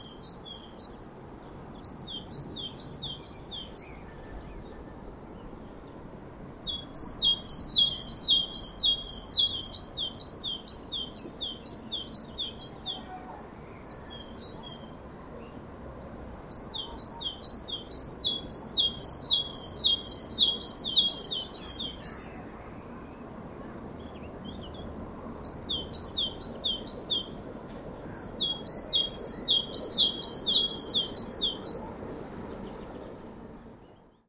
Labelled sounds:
Great Tit (Parus major)
- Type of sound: song